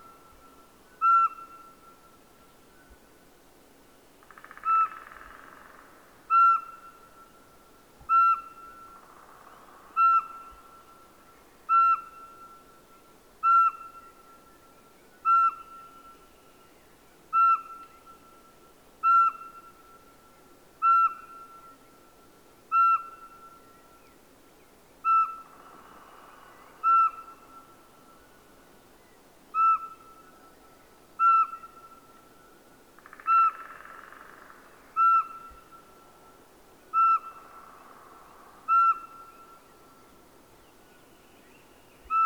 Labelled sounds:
Eurasian Pygmy Owl (Glaucidium passerinum)
- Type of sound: song